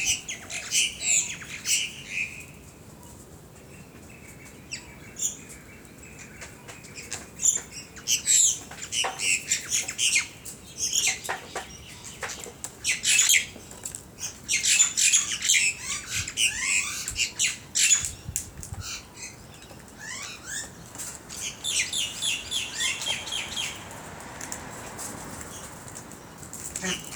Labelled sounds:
Common Myna (Acridotheres tristis)
- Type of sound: song